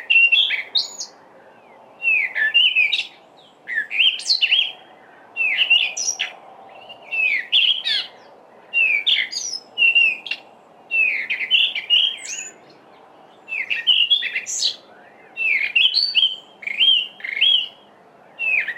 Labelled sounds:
Cape Robin-Chat (Cossypha caffra)
- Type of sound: dawn song